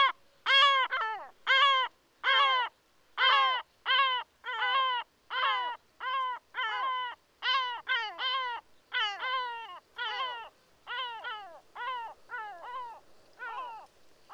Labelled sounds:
Yellow-legged Gull (Larus michahellis)
- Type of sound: flight call